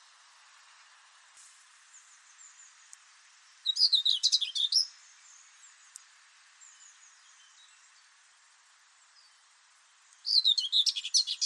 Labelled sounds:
Common Whitethroat (Curruca communis)
- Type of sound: song